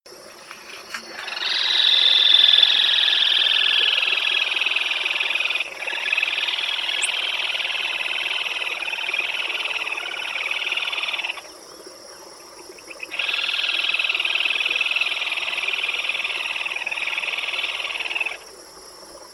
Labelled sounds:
Rufous-sided Crake (Laterallus melanophaius)
- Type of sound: Duet, song
- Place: Trombudo Central, Santa Catarina, Brazil
- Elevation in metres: 480
- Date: 2019-08-24 11:30